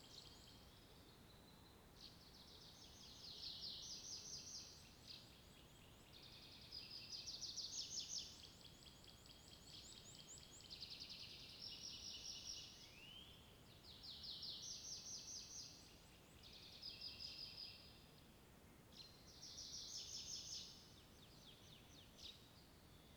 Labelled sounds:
Tree Pipit (Anthus trivialis)
- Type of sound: song